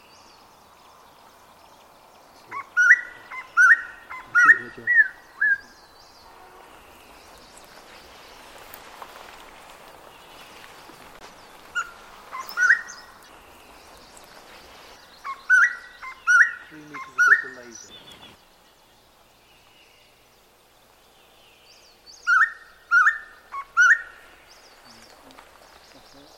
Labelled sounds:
Giant Laughingthrush (Ianthocincla maxima)
- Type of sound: call, song
- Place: Baxi Forest, Sichuan Sheng, China
- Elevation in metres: 3000
- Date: 2015-06-01 09:30